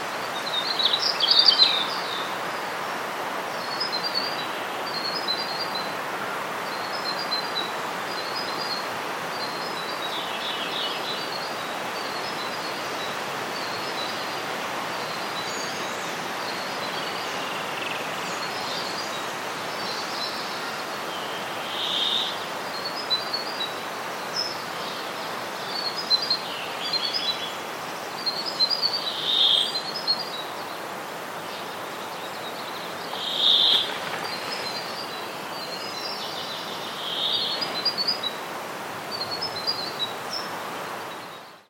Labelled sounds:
Mugimaki Flycatcher (Ficedula mugimaki)
- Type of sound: song